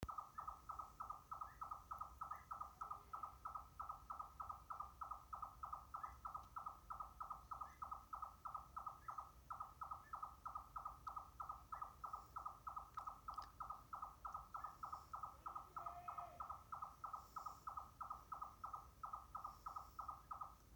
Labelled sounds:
Red-necked Nightjar (Caprimulgus ruficollis)
- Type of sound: song
- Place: Mar Menor (near El Mojón), Murcia, Región de Murcia, Spain
- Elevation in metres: 3
- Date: 2015-05-08 00:00
- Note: Singing from the top of a palm tree continously for 15 minutes